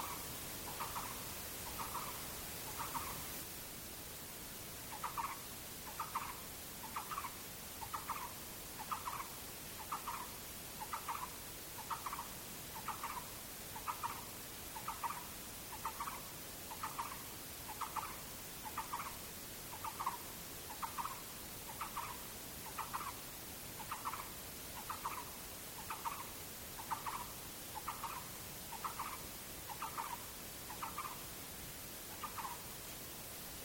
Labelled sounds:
Black-browed Barbet (Psilopogon oorti)
- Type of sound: song